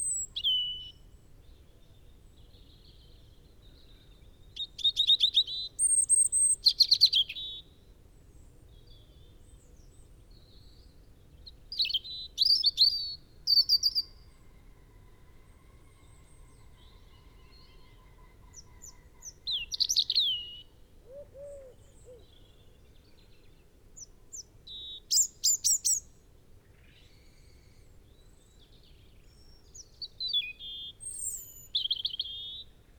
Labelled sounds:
European Robin (Erithacus rubecula)
- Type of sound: song